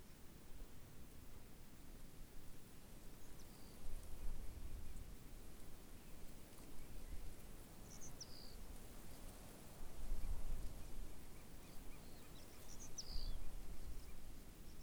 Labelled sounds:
Hellmayr's Pipit (Anthus hellmayri)
- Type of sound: song